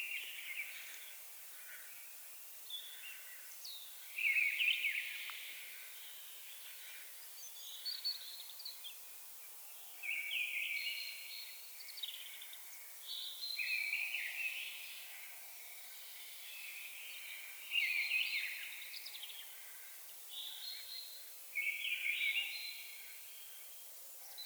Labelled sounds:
Mistle Thrush (Turdus viscivorus)
- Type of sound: song